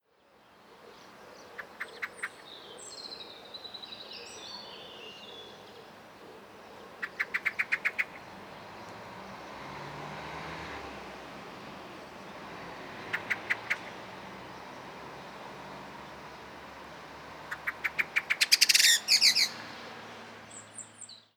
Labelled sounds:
Common Blackbird (Turdus merula)
- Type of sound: alarm call, flight call
- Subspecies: azorensis
- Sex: male
- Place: São José (near Ponta Delgada), Ponta Delgada, Azores, Portugal
- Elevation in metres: 40
- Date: 2015-07-01 10:00
- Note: In a city park. High-pass filtered (500Hz, 6dB)